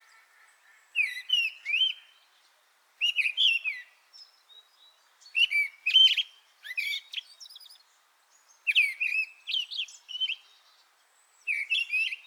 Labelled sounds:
Mistle Thrush (Turdus viscivorus)
- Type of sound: song
- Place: Zaragoza, Zaragoza, Aragón, Spain
- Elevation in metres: 190
- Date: 2015-12-08 09:00